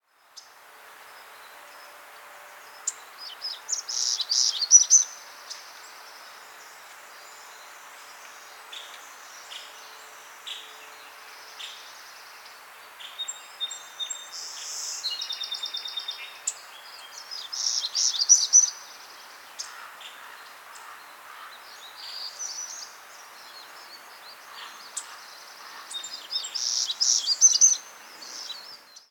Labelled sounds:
Townsend's Warbler (Setophaga townsendi)
- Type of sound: call, song, subsong
- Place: Bison Paddock (near San Francisco), San Francisco County, California, United States
- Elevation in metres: 50
- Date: 2022-03-08 08:30
- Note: Recording high pass filtered and amplified, otherwise unedited. Bird was calling and singing from a small planted tree while foraging